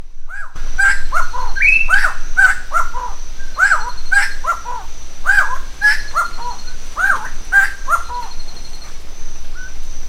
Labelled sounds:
New Guinea Friarbird (Philemon novaeguineae)
- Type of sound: song
- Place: Oraida, Sudest, Milne Bay Province, Papua New Guinea
- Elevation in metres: 120
- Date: 2012-11-24 14:30
- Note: Assume subsp. tagulanus only because that is the only Philemon that has been encountered on Sudest. This bird was only seen fleetingly in canopy of forest behind Oraida village